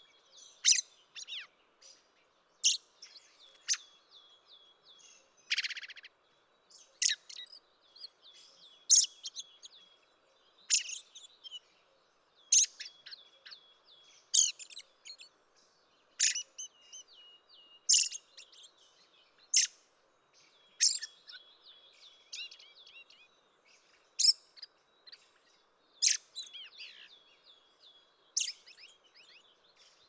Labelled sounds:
Red-throated Thrush (Turdus ruficollis)
- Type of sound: song